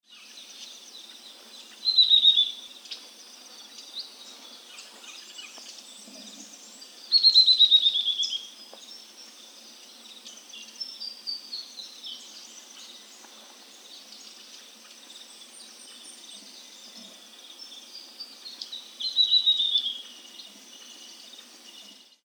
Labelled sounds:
Spectacled Weaver (Ploceus ocularis)
- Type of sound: song
- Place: Amani Mountain Reserve, Tanga, Tanzania
- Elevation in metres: 950
- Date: 2011-11-06 10:25